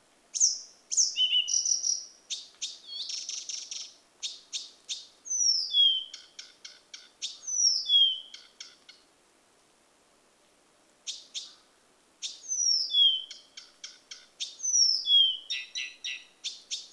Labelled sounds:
Blyth's Reed Warbler (Acrocephalus dumetorum)